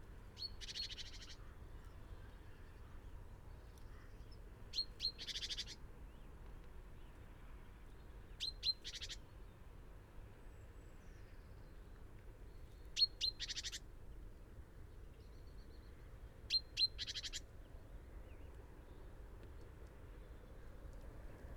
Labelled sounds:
Great Tit (Parus major)
- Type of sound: call